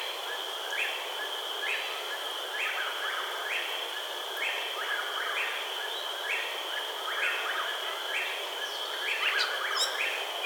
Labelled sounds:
Chuck-will's-widow (Antrostomus carolinensis)
- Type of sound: song
- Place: Sandwich (near Falmouth), Barnstable County, Massachusetts, United States
- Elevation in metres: 20
- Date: 2019-05-10 20:00